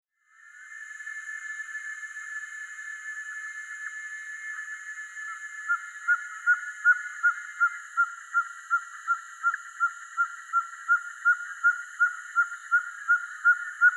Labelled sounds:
Ferruginous Pygmy Owl (Glaucidium brasilianum)
- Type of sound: song
- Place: Carara NP area, Puntarenas, Costa Rica
- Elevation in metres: 10
- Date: 2010-03-22 18:20